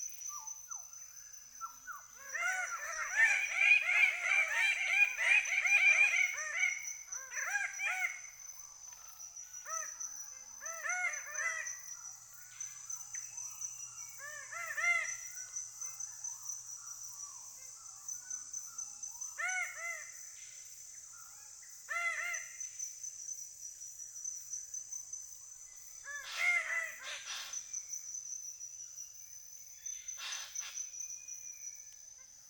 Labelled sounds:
Red Bird-of-paradise (Paradisaea rubra)
- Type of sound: song